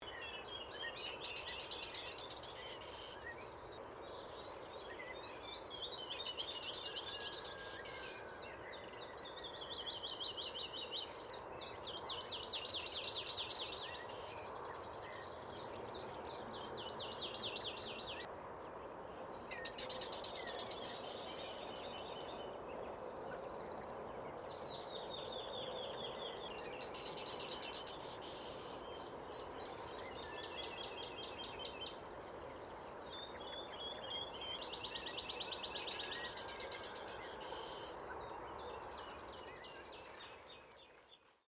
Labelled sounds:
Yellowhammer (Emberiza citrinella)
- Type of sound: song
- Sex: male
- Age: adult
- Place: near Mussy-la-Fosse, Côte-d'Or, Bourgogne-Franche-Comté, France
- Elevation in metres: 260
- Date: 2020-02-21 10:00